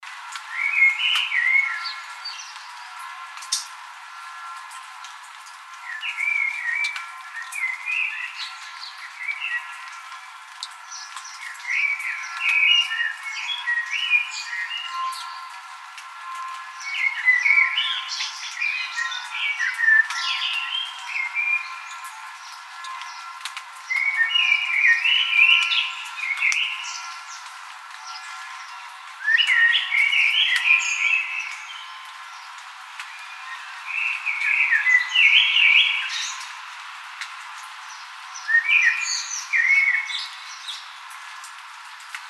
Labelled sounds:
Common Blackbird (Turdus merula)
- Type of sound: song
- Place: Augsburg, Vogelmauer 13, Germany
- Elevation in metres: 480
- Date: 2015-04-05